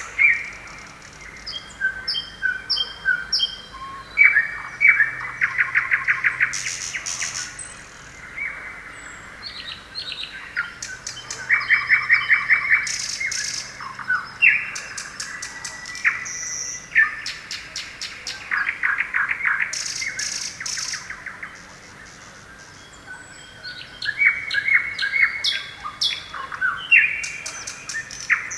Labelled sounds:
Thrush Nightingale (Luscinia luscinia)
- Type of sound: song